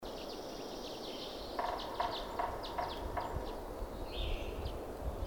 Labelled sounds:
Williamson's Sapsucker (Sphyrapicus thyroideus)
- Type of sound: drumming
- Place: Observatorio area, Sierra San Pedro Martir, Baja California, Mexico
- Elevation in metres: 2500
- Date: 2006-05-10
- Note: ID presumed, Individual No 1